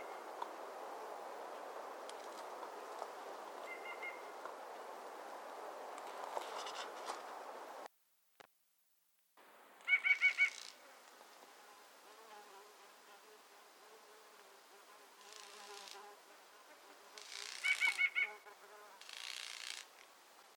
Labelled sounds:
White-breasted Nuthatch (Sitta carolinensis)
- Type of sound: call